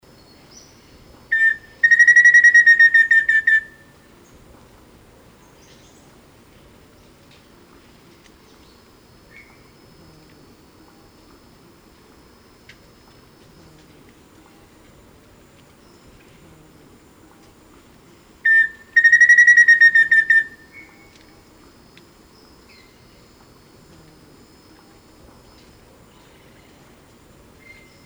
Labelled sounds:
Black-faced Antthrush (Formicarius analis)
- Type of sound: song
- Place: Reserva Extrativista Alto Juruá. Foz do Breu, Brazil
- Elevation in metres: 240
- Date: 1999-09-10 14:00
- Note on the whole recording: Várzea forest